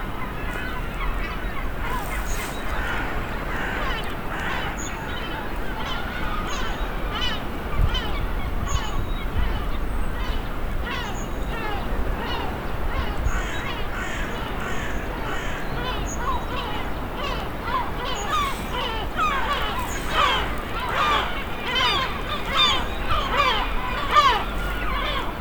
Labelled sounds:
Yellow-legged Gull (Larus michahellis)
- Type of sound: flight call